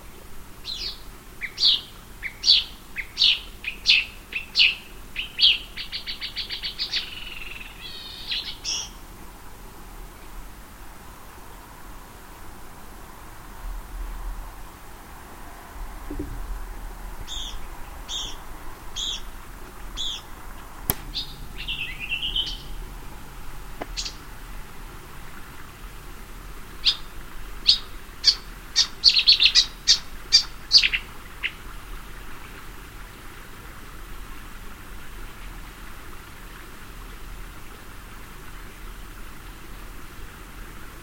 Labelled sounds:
Marsh Warbler (Acrocephalus palustris)
- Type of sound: song